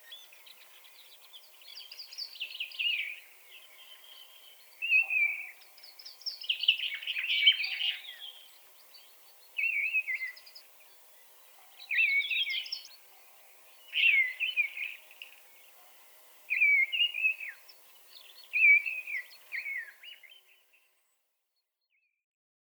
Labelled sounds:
Mistle Thrush (Turdus viscivorus)
- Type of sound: song